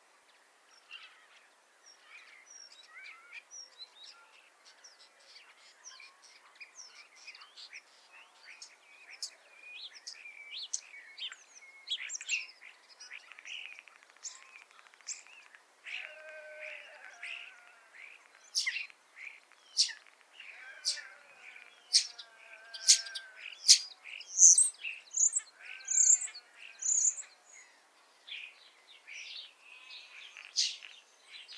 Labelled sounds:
Common Starling (Sturnus vulgaris)